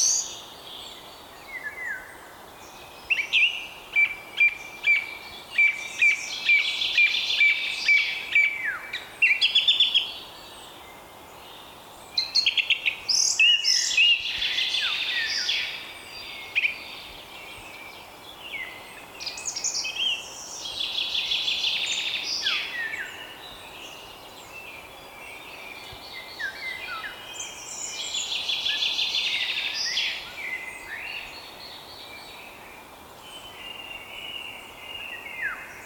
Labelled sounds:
Song Thrush (Turdus philomelos)
- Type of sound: song